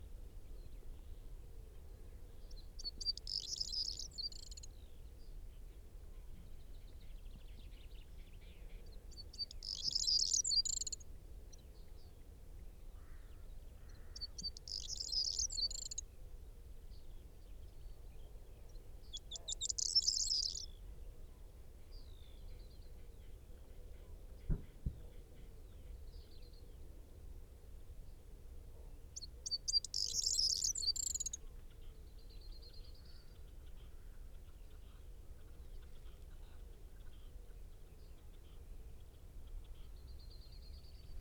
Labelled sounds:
Corn Bunting (Emberiza calandra)
- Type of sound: song
- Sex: male
- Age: adult
- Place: Ryedale District (near West Lutton), North Yorkshire, England, United Kingdom
- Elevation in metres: 90
- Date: 2021-04-17 07:27